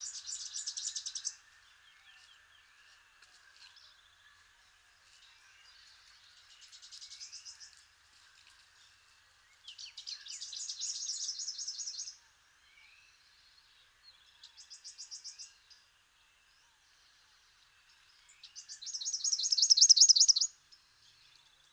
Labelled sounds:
Rufous-capped Warbler (Basileuterus rufifrons)
- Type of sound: song
- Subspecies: dugesi
- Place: Oaxaca, San Augustin Etla, terreno de Golf, Mexico
- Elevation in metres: 1700
- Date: 2020-05-02 08:00